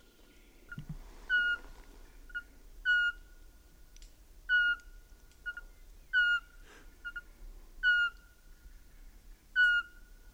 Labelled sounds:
Eurasian Pygmy Owl (Glaucidium passerinum)
- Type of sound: song
- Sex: male
- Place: Norra Ljungsjömåla, Blekinge län, Sweden
- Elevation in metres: 120
- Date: 2020-04-14 19:45